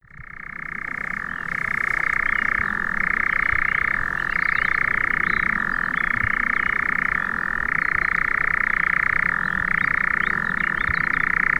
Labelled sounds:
European Nightjar (Caprimulgus europaeus)
- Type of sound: song
- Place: Grimeton, Varberg, Hallands län, Sweden
- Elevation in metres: 100
- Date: 2017-06-04 22:00